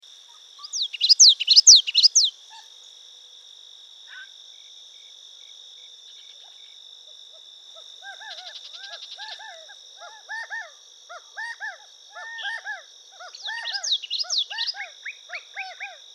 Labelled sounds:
Common Yellowthroat (Geothlypis trichas)
- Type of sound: song
- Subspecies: chryseola
- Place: Rodeo, Hidalgo County, New Mexico, United States
- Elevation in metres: 1200
- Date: 2018-07-14 06:55